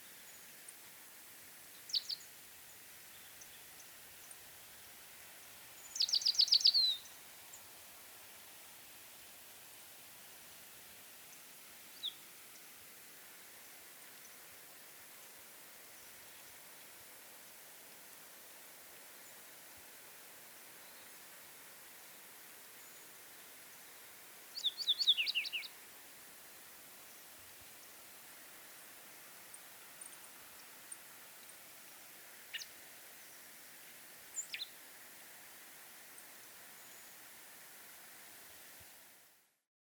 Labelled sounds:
Yellow-eyed Junco (Junco phaeonotus)